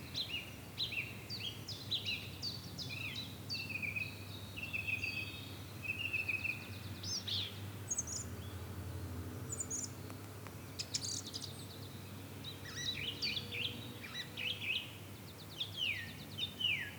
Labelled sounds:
Song Thrush (Turdus philomelos)
- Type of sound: song